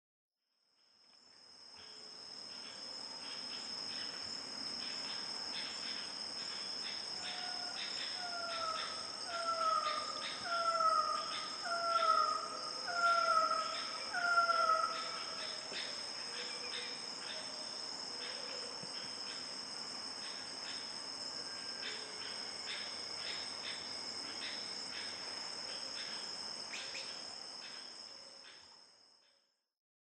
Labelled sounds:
Slaty-backed Forest Falcon (Micrastur mirandollei)
- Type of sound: song
- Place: Sinop, Mato Grosso, Brazil
- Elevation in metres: 360
- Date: 2016-08-01 18:00